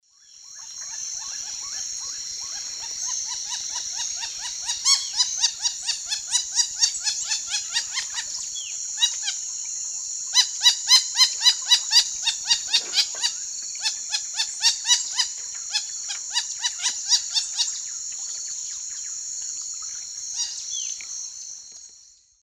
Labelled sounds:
Wattled Jacana (Jacana jacana)
- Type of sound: call
- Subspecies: intermedia
- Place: Sucumbíos: Imuyacocha (Lagartococha), Ecuador
- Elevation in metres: 190